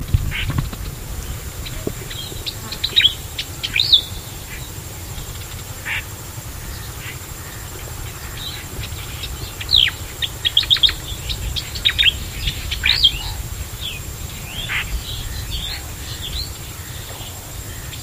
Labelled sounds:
Striated Grassbird (Megalurus palustris)
- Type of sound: song
- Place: Nalban, Kolkata, West Bengal, India
- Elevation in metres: 0
- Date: 2012-03-17 09:25
- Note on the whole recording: Didn't personally see the bird while recording. However, the spot is well known for hosting a rubythroat